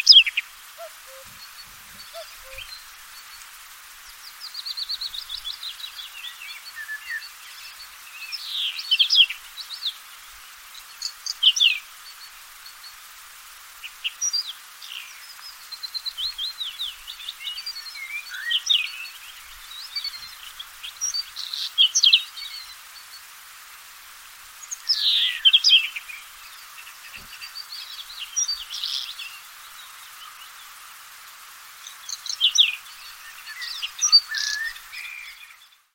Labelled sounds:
Whinchat (Saxicola rubetra)
- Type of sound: song